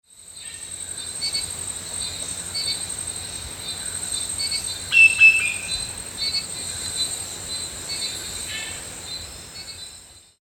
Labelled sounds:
Cinnamon Woodpecker (Celeus loricatus)
- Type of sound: call
- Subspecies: loricatus
- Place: Esmeraldas: ca.26 km W Alto Tambo, 800 m S main road, Ecuador
- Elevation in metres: 200
- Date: 2002-02-15 17:47